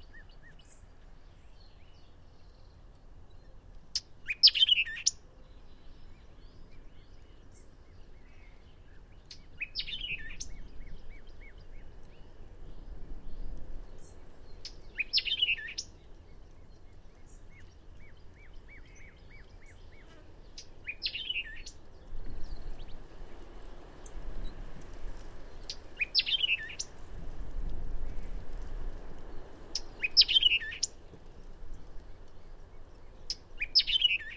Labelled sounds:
White-eyed Vireo (Vireo griseus)
- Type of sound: song